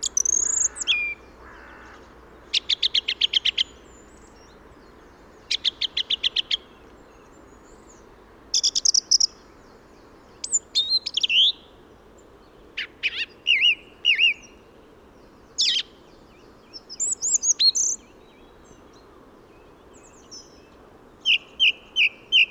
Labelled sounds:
Song Thrush (Turdus philomelos)
- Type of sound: song